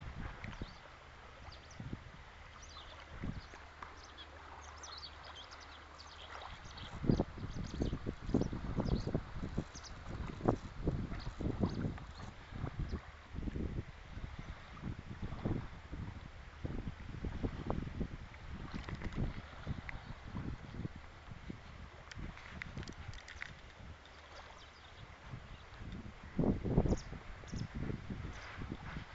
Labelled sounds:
White Wagtail (Motacilla alba)
- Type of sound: flight call, song, young bird learns to sing
- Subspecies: alba
- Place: Cheboksary, gorod Cheboksary, Chuvashia, Russian Federation
- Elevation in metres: 70
- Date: 2013-08-04 11:30